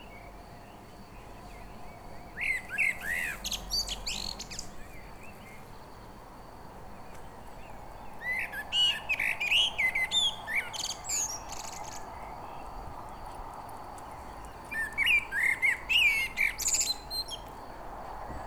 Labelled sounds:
Common Blackbird (Turdus merula)
- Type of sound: song